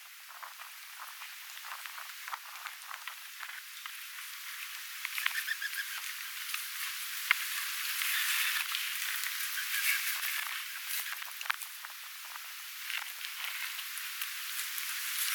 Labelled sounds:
Yellow-eyed Pigeon (Columba eversmanni)
- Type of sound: call
- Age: adult
- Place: Oktyabr', Balkhash District, Almatı oblısı, Kazakhstan
- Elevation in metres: 360
- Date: 2023-05-17 11:00
- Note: Several distant calls from single individual